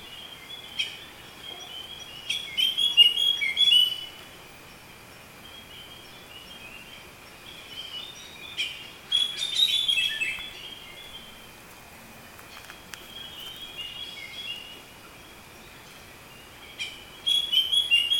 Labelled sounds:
Visayan Bulbul (Hypsipetes guimarasensis)